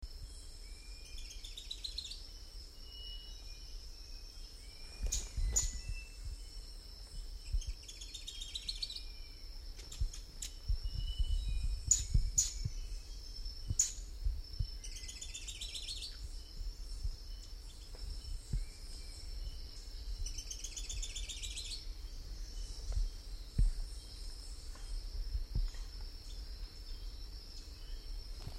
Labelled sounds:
Wedge-billed Woodcreeper (Glyphorynchus spirurus)
- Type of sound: song
- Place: Ecuador Loma Alta, Guayas, Ecuador
- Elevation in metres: 250
- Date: 2006-08-10 8:00